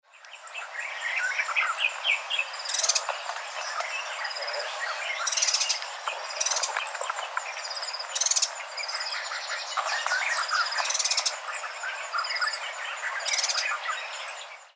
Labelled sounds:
Purple-banded Sunbird (Cinnyris bifasciatus)
- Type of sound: call
- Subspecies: microrhynchus
- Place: Nandi County, Kenya
- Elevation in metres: 1500
- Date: 2016-10-27 10:30